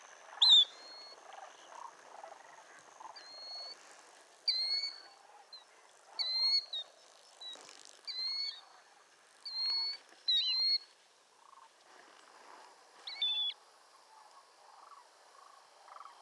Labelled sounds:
American Golden Plover (Pluvialis dominica)
- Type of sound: call
- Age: adult
- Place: Whitewater Draw WA, near McNeal, Cochise Co, Arizona, United States
- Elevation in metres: 1200
- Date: 2022-10-20 15:54
- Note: first section to 0:12 when I had an open mic while the bird was in flight, and I did not happen to hear anything, but the mic picked up the call at the start that is apparently the golden-plover; interval shortened at 0:12, a couple of calls, one call that I did hear, which was after the bird called beautifully behind me when I had no idea it had come back, and I turned around and got this; the ID mostly on my visual evaluation of a very dull bird; rare migrant in Arizona